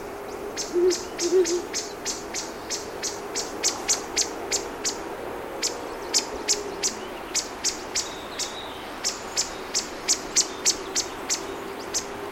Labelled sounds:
Chestnut Thrush (Turdus rubrocanus)
- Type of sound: call